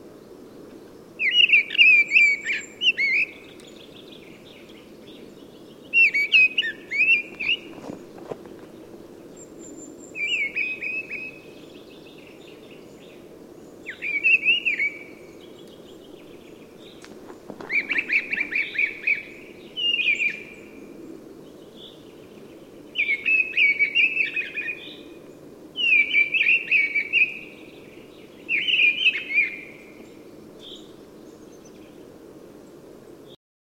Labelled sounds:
Mistle Thrush (Turdus viscivorus)
- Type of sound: song